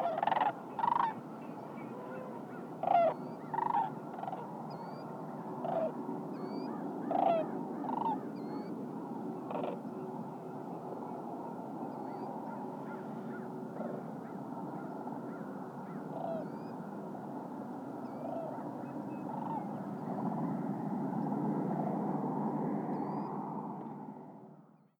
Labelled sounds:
Sandhill Crane (Antigone canadensis)